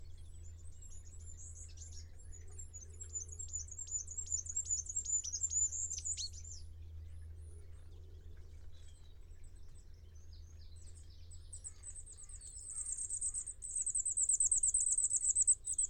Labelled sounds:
Goldcrest (Regulus regulus)
- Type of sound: call, imitation, subsong
- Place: Gorey, Wexford, County Wexford, Ireland
- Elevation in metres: 50
- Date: 2022-03-24 10:00